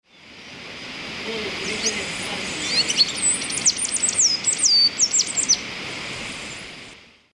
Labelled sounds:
Palm Tanager (Thraupis palmarum)
- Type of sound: song
- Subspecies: melanoptera
- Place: Napo: Cascada San Rafael ('Coca Falls'), Ecuador
- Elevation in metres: 1300